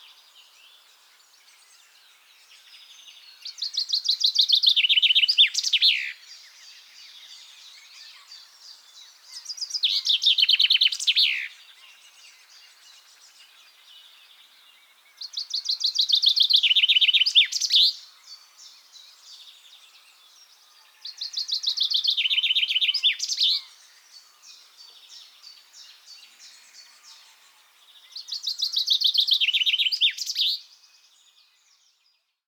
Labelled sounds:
Common Chaffinch (Fringilla coelebs)
- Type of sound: song